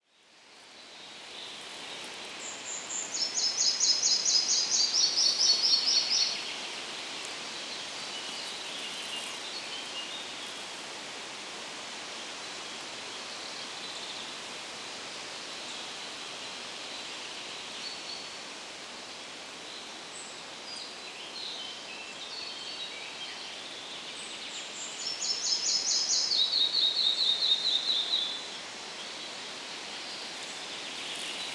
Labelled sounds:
Red-breasted Flycatcher (Ficedula parva)
- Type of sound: song
- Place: Gmina Goniądz (near Grzędy), Mońki County, Podlaskie Voivodeship, Poland
- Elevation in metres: 120
- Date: 2023-06-02 09:27